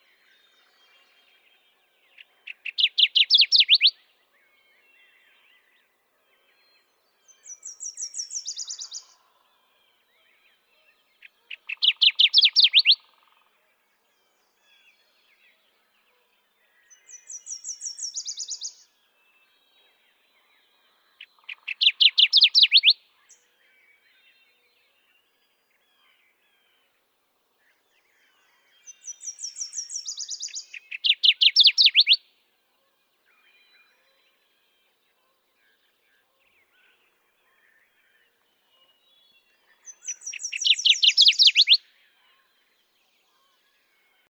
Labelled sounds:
Kirtland's Warbler (Setophaga kirtlandii)
- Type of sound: song